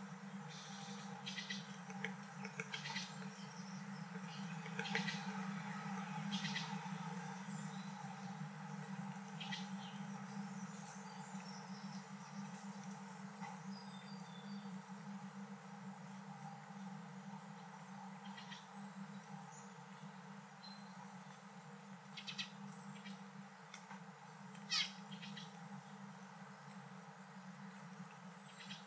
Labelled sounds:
Eurasian Tree Sparrow (Passer montanus)